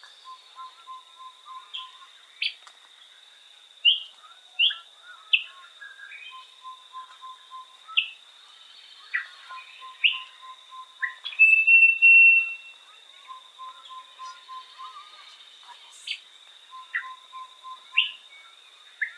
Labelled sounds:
Scaly-breasted Illadopsis (Illadopsis albipectus)